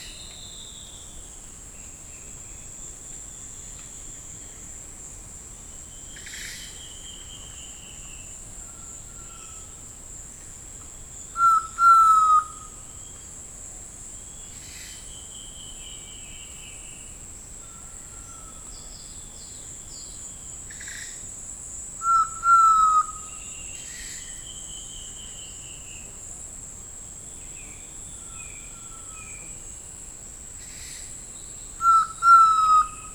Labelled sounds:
Ochre-striped Antpitta (Grallaria dignissima)
- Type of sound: song